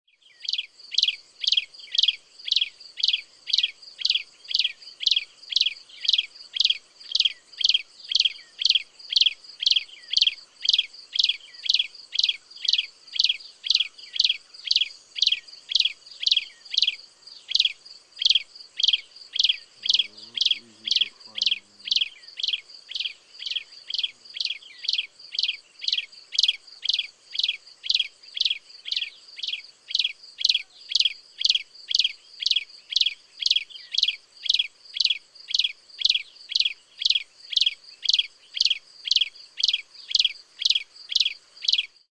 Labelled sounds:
Senegal Eremomela (Eremomela pusilla)
- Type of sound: song
- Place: Tujering, Gambia
- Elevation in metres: 20
- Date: 2018-06-25 06:15